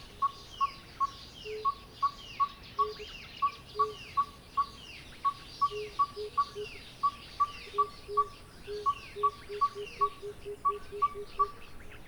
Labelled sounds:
Yellow-rumped Tinkerbird (Pogoniulus bilineatus)
- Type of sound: song